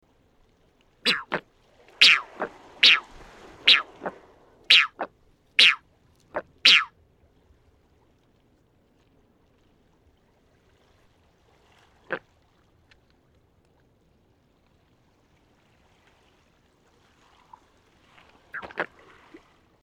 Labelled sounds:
Falkland Steamer Duck (Tachyeres brachypterus)
- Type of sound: call
- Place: West Point Island, Falkland Islands, United Kingdom
- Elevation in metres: 20
- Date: 2015-02-07 10:45
- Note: natural vocalization; calls from a pair of birds sitting on a grassy slope just off a gravel beach. The male is giving the higher pitched calls, and the female the low pitched grunts